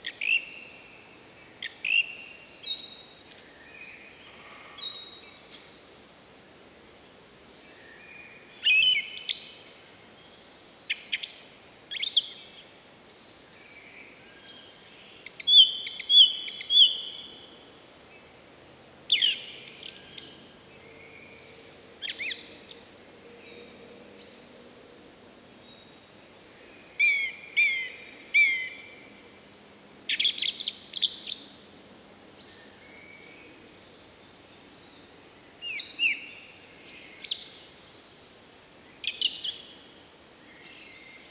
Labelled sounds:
Song Thrush (Turdus philomelos)
- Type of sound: song